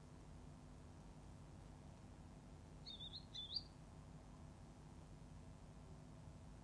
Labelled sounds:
Green Sandpiper (Tringa ochropus)
- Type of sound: nocturnal flight call
- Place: Jarrow, County Durham, Great Britain, United Kingdom
- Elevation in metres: 30
- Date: 2021-07-14 00:24